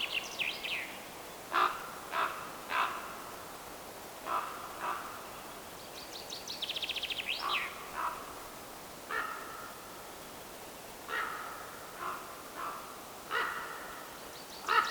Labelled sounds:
Northern Raven (Corvus corax)